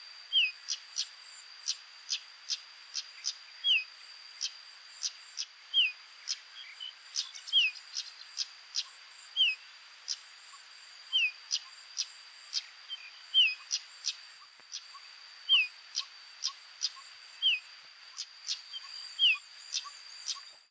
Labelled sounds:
Pied Bush Chat (Saxicola caprata)
- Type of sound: alarm call